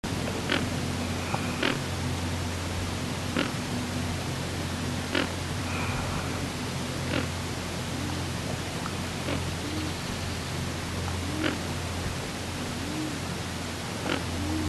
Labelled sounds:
Band-tailed Pigeon (Patagioenas fasciata)
- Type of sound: call
- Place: El Cañadon, Cochabamba, Bolivia
- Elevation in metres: 3200
- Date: 1999-08-19
- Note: A weak song in the background